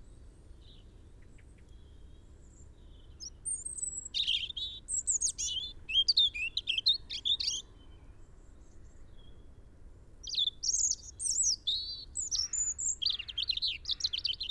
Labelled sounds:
European Robin (Erithacus rubecula)
- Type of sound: song